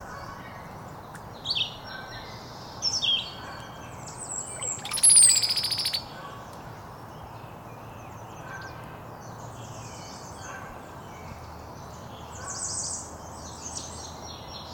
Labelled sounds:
Brown-headed Cowbird (Molothrus ater)
- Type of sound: call, song
- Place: Ottawa, Ottawa Division, Ontario, Canada
- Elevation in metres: 60
- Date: 2017-05-22 08:30
- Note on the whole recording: Recorded using Sennheiser ME-66 and Tascam DR-05. Volume increased using 'amplify' effect in Audacity